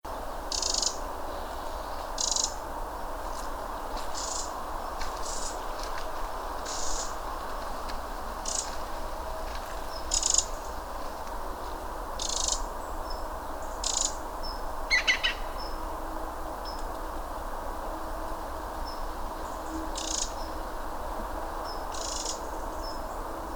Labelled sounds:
Eurasian Wren (Troglodytes troglodytes)
- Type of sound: call
- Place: Notre-Dame-des-Landes, Loire-Atlantique, Pays de la Loire, France
- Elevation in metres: 60
- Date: 2016-11-03 09:00